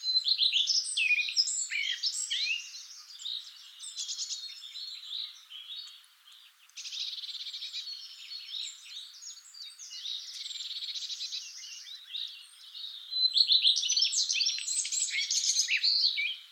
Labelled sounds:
Common Redstart (Phoenicurus phoenicurus)
- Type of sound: song